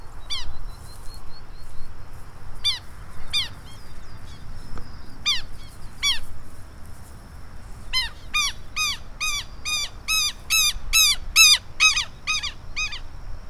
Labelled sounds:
Southern Lapwing (Vanellus chilensis)
- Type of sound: call
- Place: Wetland along the Iguaçu River - Curitiba - Paraná, Brazil
- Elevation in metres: 900
- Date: 2012-10-28 07:30